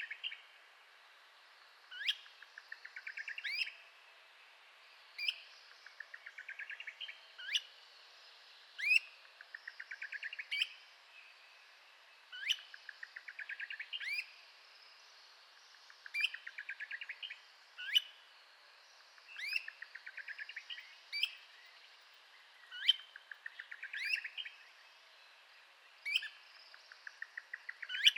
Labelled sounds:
Nutting's Flycatcher (Myiarchus nuttingi)
- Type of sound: dawn song